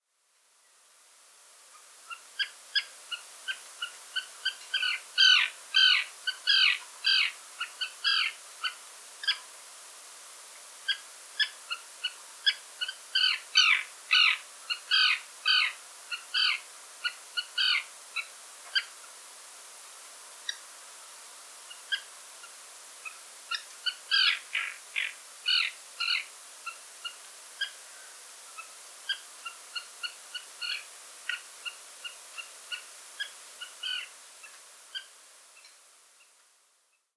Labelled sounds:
Common Tern (Sterna hirundo)
- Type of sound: flight call
- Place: Ida Gerhard, Netherlands
- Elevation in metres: 10
- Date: 2020-07-19 04:07